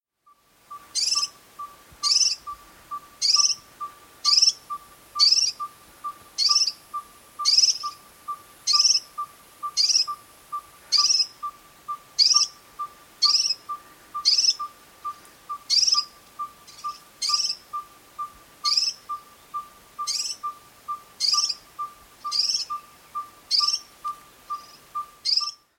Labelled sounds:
Collared Sunbird (Hedydipna collaris)
- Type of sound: call
- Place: Tharfield (near Port Alfred), Eastern Cape, South Africa
- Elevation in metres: 20
- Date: 2021-02-19 07:32
- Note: Calling from edge of riverine forest